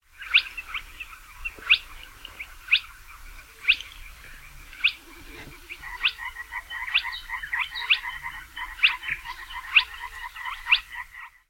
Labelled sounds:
Spotted Crake (Porzana porzana)
- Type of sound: song
- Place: Biebrza Marshes, Dluga Luka, Poland
- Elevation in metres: 100
- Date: 2011-05-23 07:00